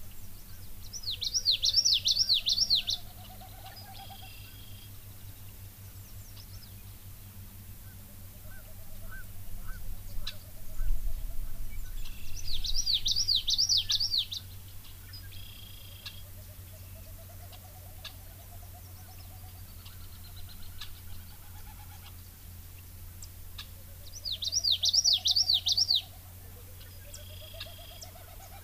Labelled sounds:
Common Yellowthroat (Geothlypis trichas)
- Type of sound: song